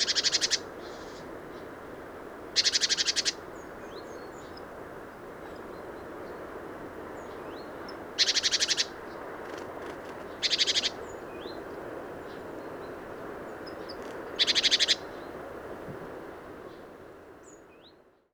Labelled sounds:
Great Tit (Parus major)
- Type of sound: call